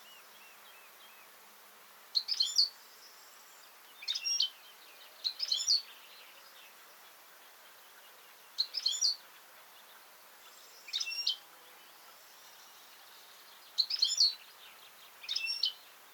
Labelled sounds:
European Goldfinch (Carduelis carduelis)
- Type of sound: call